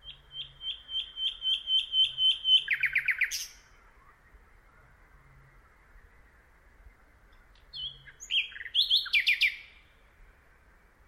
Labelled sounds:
Common Nightingale (Luscinia megarhynchos)
- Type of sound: song